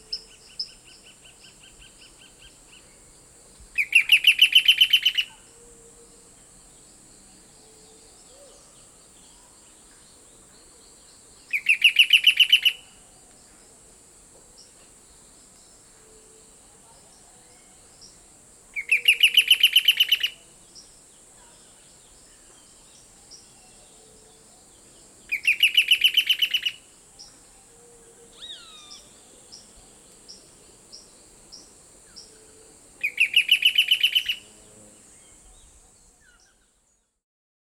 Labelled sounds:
Dusky Antbird (Cercomacroides tyrannina)
- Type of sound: song